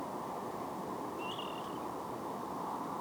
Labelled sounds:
Water Rail (Rallus aquaticus)
- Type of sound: call, flight call, nocturnal flight call
- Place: Great Britain (near Meppershall), Central Bedfordshire, England, United Kingdom
- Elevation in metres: 70
- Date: 2021-07-16 23:16